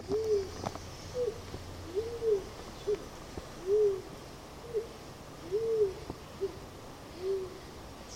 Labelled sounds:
Rose-crowned Fruit Dove (Ptilinopus regina)
- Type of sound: call
- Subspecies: regina
- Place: Cassowary House, Kuranda, Queensland, Australia
- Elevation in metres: 360
- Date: 2017-07-22 10:30
- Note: One call type, the song that speeds up at the end if given less frequently at the moment, and this is quite early for this species to be vocal here. October is much more usual